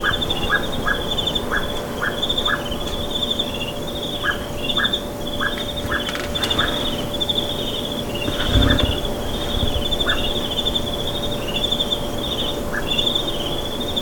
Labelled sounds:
Common Poorwill (Phalaenoptilus nuttallii)
- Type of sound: flight call
- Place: East Loma Alta Drive, Altadena, Los Angeles County, California, United States
- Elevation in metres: 460
- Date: 2018-03-27 23:39
- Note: Flight calls recorded by a bird in a patch of chaparral at the edge of a suburban neighborhood. Equipment: Sony PCM-M10 recorder and a Sennheiser ME67 microphone. Edits: trimmed and normalized to -3 db. Recorded at a range of about 15 meters